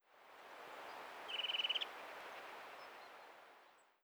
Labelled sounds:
Eurasian Nuthatch (Sitta europaea)
- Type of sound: call
- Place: Villablino (near Sosas de Laciana), León, Castile and León, Spain
- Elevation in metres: 1000
- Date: 2023-01-05 10:45